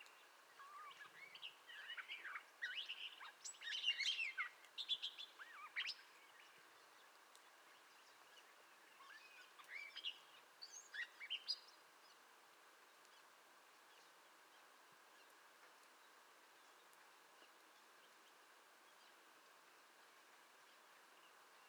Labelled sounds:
Curve-billed Thrasher (Toxostoma curvirostre)